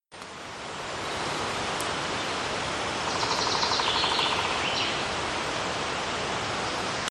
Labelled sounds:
Eurasian Three-toed Woodpecker (Picoides tridactylus)
- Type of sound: drumming
- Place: Comuna Râu de Mori, Județul Hunedoara, Romania
- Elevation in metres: 1600
- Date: 2019-06-03 11:00